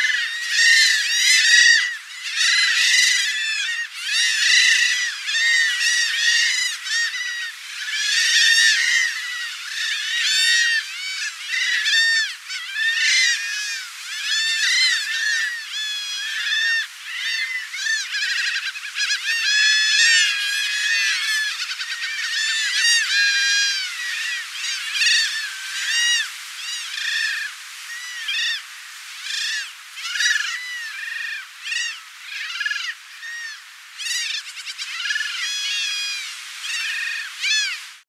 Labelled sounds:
Grey Gull (Leucophaeus modestus)
- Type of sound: song